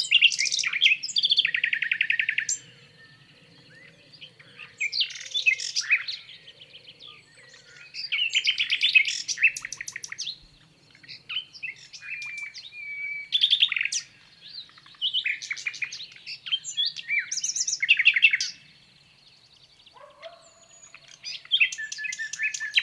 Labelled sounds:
Common Nightingale (Luscinia megarhynchos)
- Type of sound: song